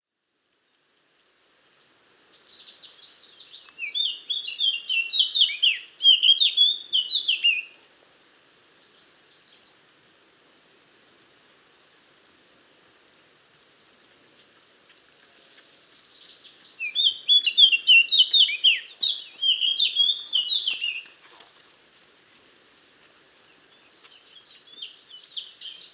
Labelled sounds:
Eurasian Blackcap (Sylvia atricapilla)
- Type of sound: song
- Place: Arrondissement de Bastia (near Biguglia), Haute-Corse, Corse, France
- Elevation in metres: 0
- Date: 2021-06-24 12:30